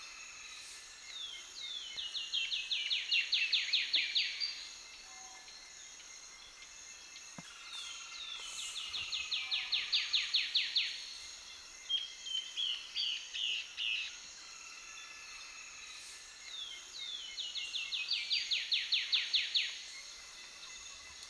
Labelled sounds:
Buff-rumped Warbler (Myiothlypis fulvicauda)
- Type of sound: call, song
- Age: adult
- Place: Nueva Esperanza, Federico Roman, Pando Department, Bolivia
- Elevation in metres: 150
- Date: 2023-09-22 06:10